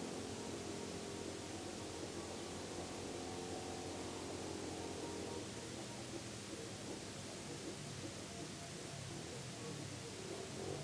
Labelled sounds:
Eurasian Bittern (Botaurus stellaris)
- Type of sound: nocturnal flight call